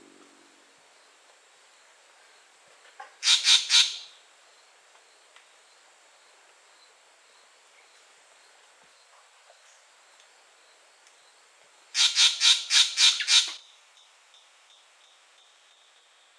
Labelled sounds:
Spangled Drongo (Dicrurus bracteatus)
- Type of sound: call
- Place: Finch Hatton Gorge (near Finch Hatton), Mackay Regional, Queensland, Australia
- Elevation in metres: 200
- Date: 2019-12-19 03:30
- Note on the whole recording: A nocturnal sound recording. The species was calling outside my cabin in rain forest with a flowing creek. The species started to call at 03:15 and abrupted at 03:40. Just before this species started to call , there was a rufous owl calling some distance away , it did not call for long and it stopped before the drongo commenced with its call. High pass filter 250Hrz to 12db. Normalization to -3db